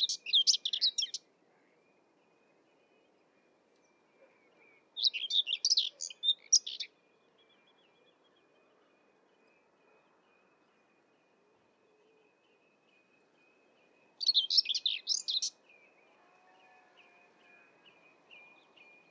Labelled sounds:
Common Whitethroat (Curruca communis)
- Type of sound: song